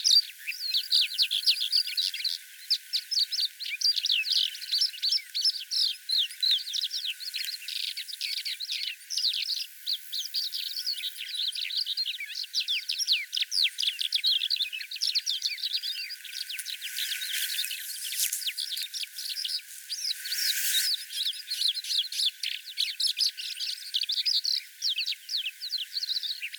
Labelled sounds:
White-winged Lark (Alauda leucoptera)
- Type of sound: song